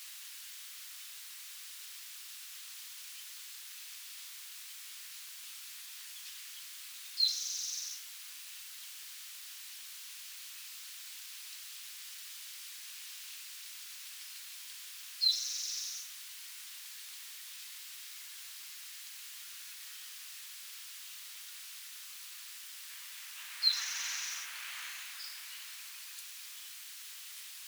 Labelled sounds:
Spotted Towhee (Pipilo maculatus)
- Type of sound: song
- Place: 2310 North Wygant Street, North Portland, Multnomah County, Oregon, United States
- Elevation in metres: 60
- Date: 2021-05-02 14:56